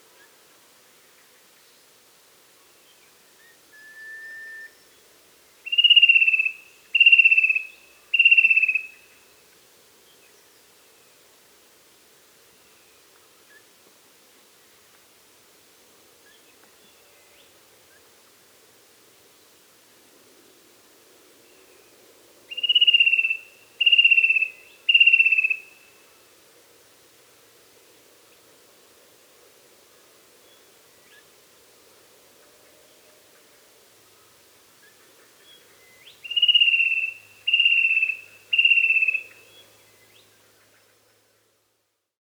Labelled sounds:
Fan-tailed Cuckoo (Cacomantis flabelliformis)
- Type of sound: song